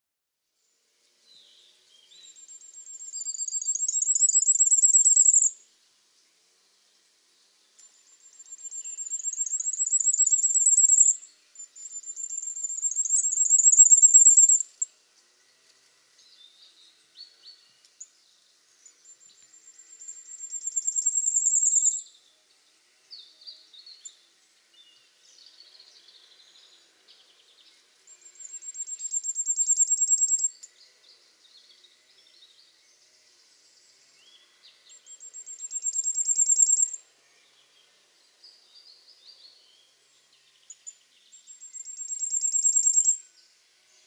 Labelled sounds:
Common Firecrest (Regulus ignicapilla)
- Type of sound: song
- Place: São Lourenço, Setúbal, Setúbal, Portugal
- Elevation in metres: 320
- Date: 2018-05-02 18:00